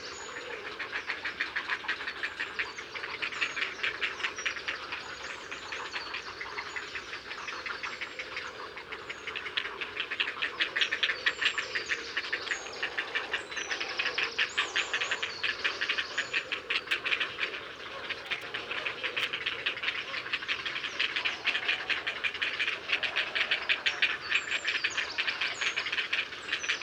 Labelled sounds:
Grey Heron (Ardea cinerea)
- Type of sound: call